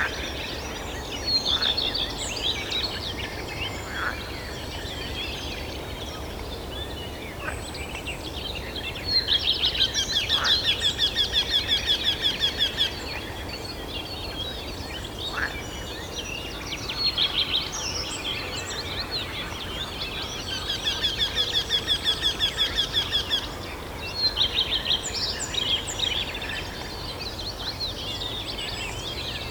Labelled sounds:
Eurasian Wryneck (Jynx torquilla)
- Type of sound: song